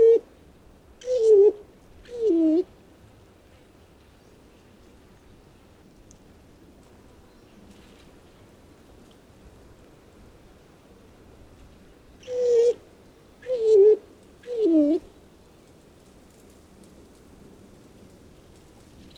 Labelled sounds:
Lesser Roadrunner (Geococcyx velox)
- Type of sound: song